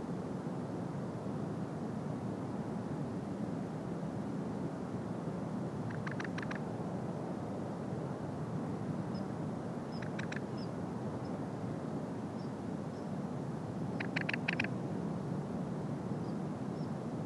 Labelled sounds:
Common Moorhen (Gallinula chloropus)
- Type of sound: nocturnal flight call